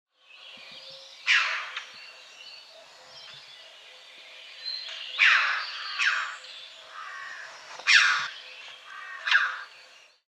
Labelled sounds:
Red-billed Chough (Pyrrhocorax pyrrhocorax)
- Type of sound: call
- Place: Le Dévoluy, Hautes-Alpes, Provence-Alpes-Côte d'Azur, France
- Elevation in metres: 1500
- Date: 2011-05-17